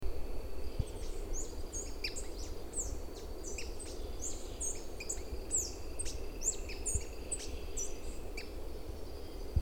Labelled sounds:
Grey-throated Warbling Finch (Microspingus cabanisi)
- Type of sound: song
- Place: Forestal Belga (Cruce Caballero), San Pedro, Misiones, Argentina
- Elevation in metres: 420
- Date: 2019-10-21 10:00
- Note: BLL537-38 "AVES ARGENTINAS/AOP Inventario Fauna"